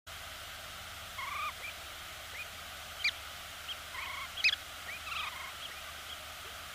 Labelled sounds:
Kentish Plover (Charadrius alexandrinus)
- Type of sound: flight call
- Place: salinas de bonanza, sanlúcar de barrameda, cádiz, andalucía, Spain
- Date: 2016-08-07